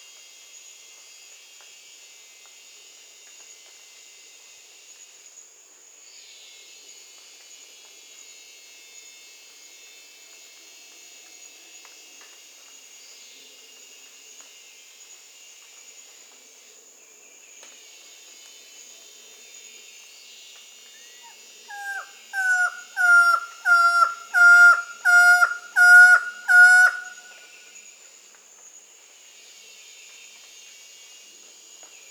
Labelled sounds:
Slaty-backed Forest Falcon (Micrastur mirandollei)
- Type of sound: song